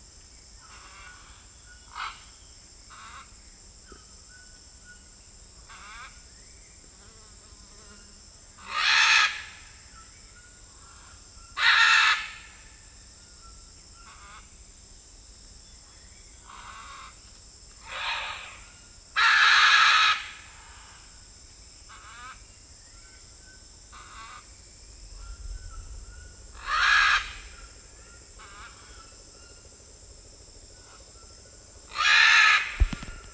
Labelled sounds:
Red-and-green Macaw (Ara chloropterus)
- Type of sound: call